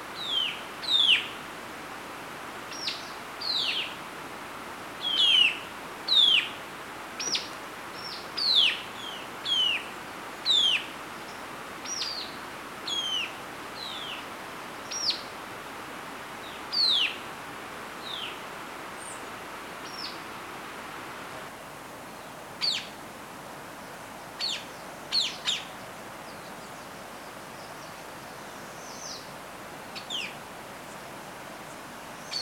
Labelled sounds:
White-capped Tanager (Sericossypha albocristata)
- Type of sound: call